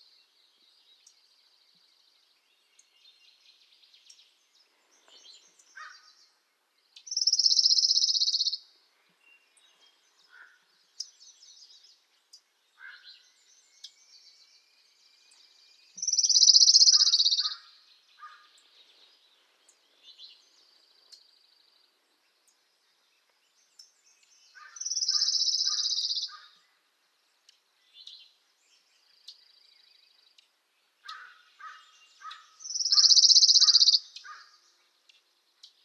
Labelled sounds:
Orange-crowned Warbler (Leiothlypis celata)
- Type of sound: song